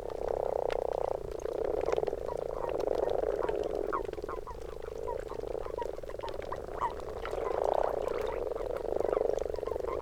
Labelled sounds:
Common Frog (Rana temporaria)
- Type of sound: advertisement call